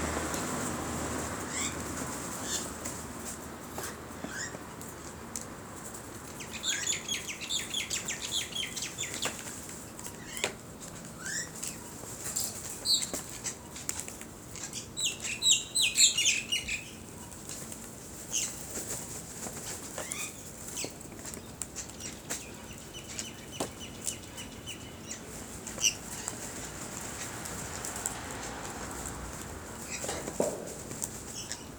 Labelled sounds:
Australian White Ibis (Threskiornis molucca)
- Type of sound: call